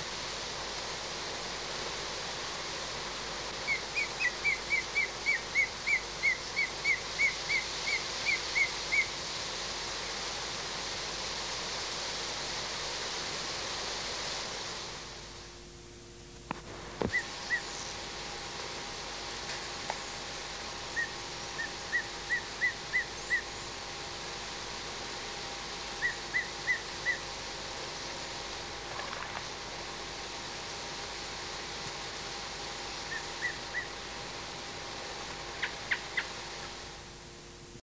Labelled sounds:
Smoky Bush Tyrant (Myiotheretes fumigatus)
- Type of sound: call